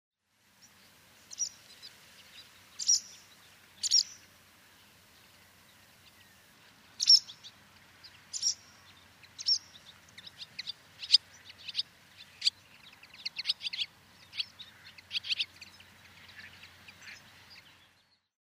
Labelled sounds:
Barn Swallow (Hirundo rustica)
- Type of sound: call, flight call
- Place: Saeftinghe, Zeeland, Netherlands
- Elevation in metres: 0
- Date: 2021-09-02 09:30